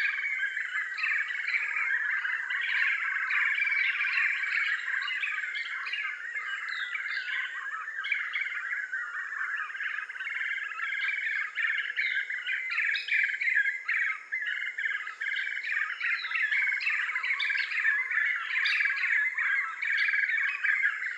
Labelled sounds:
Black-fronted Nunbird (Monasa nigrifrons)